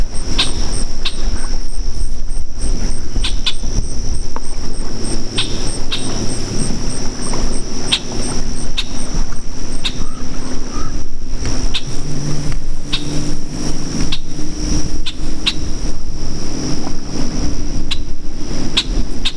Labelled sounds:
Red-winged Blackbird (Agelaius phoeniceus)
- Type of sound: alarm call, call, flight call
- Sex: male
- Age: adult
- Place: Gladstone, Delta County, Michigan, Saunders Point, United States
- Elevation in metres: 180
- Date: 2021-09-03 11:00
- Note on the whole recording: Bird was perched in a small bare tree at the edge of the marsh, where only the boardwalk separates the marsh from Lake Michigan. It allowed me to come very close when I went past the first time and photographed it. On the way back, it was agitated, I think by two motorboats that were approaching. It started with its Chuk-type calls, then, as the boats got closer, switched to a Seer-type alarm call and flew away at 39 seconds into the recording. Most of the Red-wings have left this marsh, and I counted only two today. Its plumage was scruffy, but it still had its epaulet